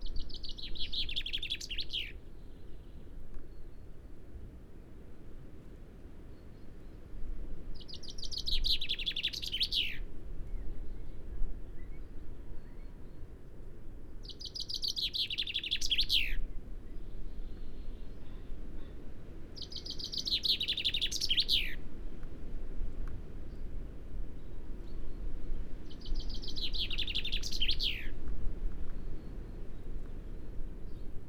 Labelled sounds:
Common Chaffinch (Fringilla coelebs)